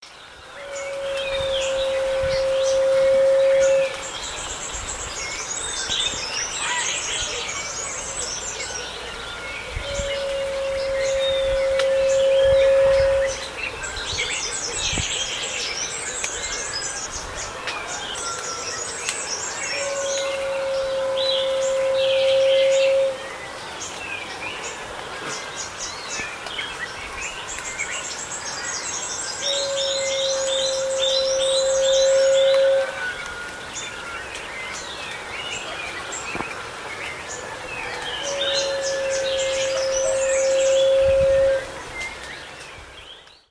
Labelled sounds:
Buff-spotted Flufftail (Sarothrura elegans)
- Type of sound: song
- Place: Port Alfred, Eastern Cape, South Africa
- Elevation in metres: 0
- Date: 2016-09-17 06:09
- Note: Bird calling from a thicket in a suburban garden on an overcast, somewhat drizzly morning. One hoot edited out because of a some traffic noise